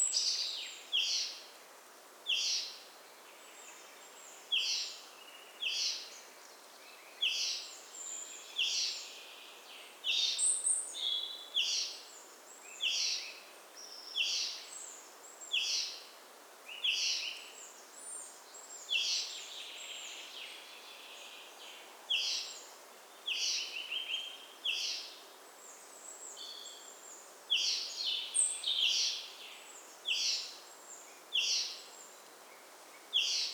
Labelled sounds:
Common Chaffinch (Fringilla coelebs)
- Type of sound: call